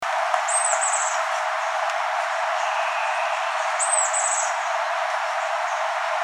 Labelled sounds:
Ashy-headed Tyrannulet (Phyllomyias cinereiceps)
- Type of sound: song
- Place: Paz de las Aves, Pichincha, Ecuador
- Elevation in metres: 1800
- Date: 2014-07-07 08:30